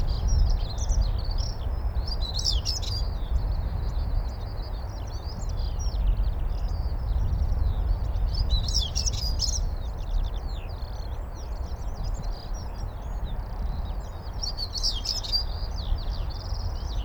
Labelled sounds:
European Stonechat (Saxicola rubicola)
- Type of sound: song
- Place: Goulien, Finistere, Brittany, France
- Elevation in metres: 20
- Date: 2024-04-22 08:30